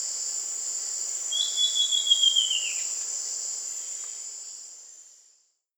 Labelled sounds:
Southern Chestnut-tailed Antbird (Sciaphylax hemimelaena)
- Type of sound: song
- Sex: male
- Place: Pico da Caboclo, Brazil
- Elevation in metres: 80
- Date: 2020-09-22 08:00